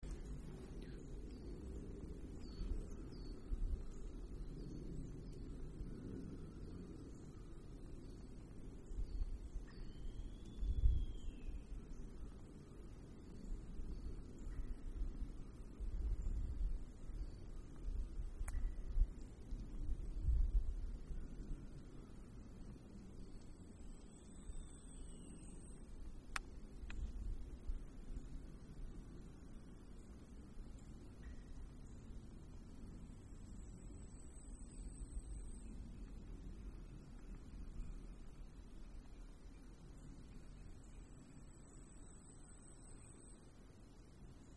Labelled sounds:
Blakiston's Fish Owl (Bubo blakistoni)
- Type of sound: alarm call
- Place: Terneyskiy rayon, Primorskiy kray, Russian Federation
- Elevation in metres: 220
- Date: 2017-05-07 15:00
- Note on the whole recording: The bird whistling was not far from the nest tree (coordinates have been slightly changed for safety reason). Not clear if it was juvenile or adult bird. This recording was made possible through WCS, Amur-Ussuri Center for bird diversity and Sikote-Alin Nature Reserve supports